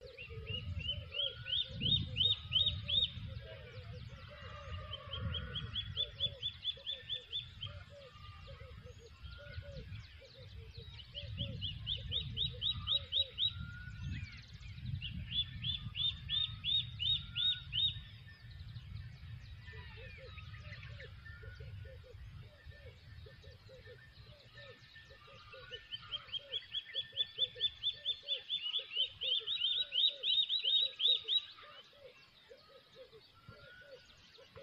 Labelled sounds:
Gabar Goshawk (Micronisus gabar)
- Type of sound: call
- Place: Mandegee farm, oloitoktok, Kenya
- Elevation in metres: 1500
- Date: 2020-12-04 8:21